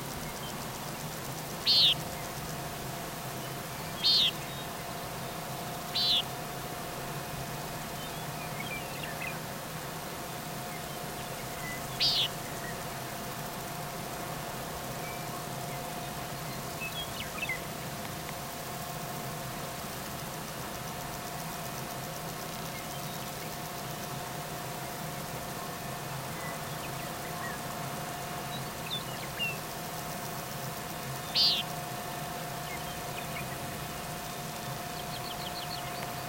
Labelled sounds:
Common Nighthawk (Chordeiles minor)